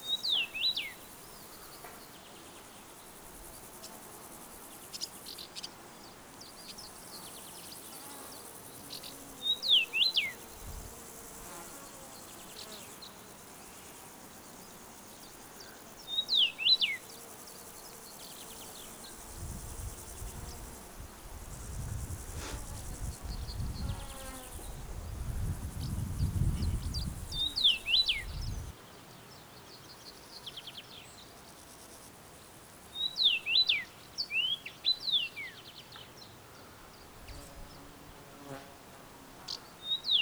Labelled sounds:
Common Rosefinch (Carpodacus erythrinus)
- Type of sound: song